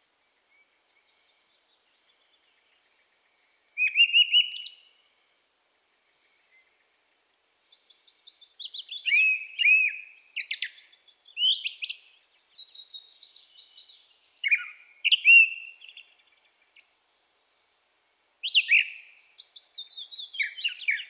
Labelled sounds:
Song Thrush (Turdus philomelos)
- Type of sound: song